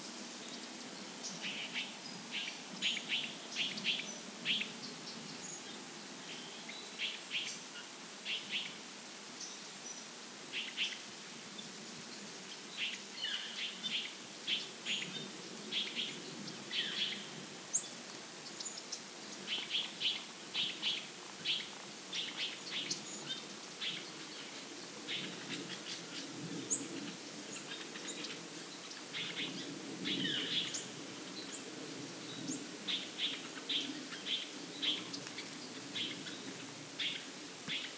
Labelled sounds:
Bewick's Wren (Thryomanes bewickii)
- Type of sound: call